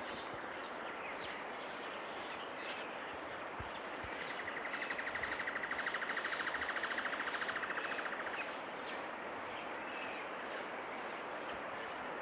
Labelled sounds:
Alagoas Foliage-gleaner (Philydor novaesi)
- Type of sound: song